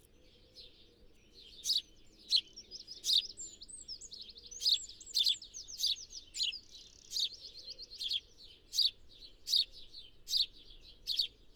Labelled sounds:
House Sparrow (Passer domesticus)
- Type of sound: call